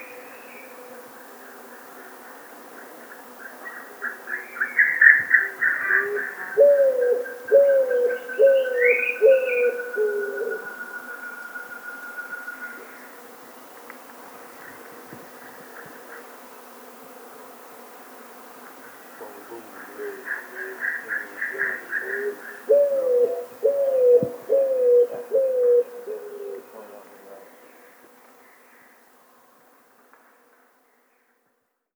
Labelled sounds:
Western Bronze-naped Pigeon (Columba iriditorques)
- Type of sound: song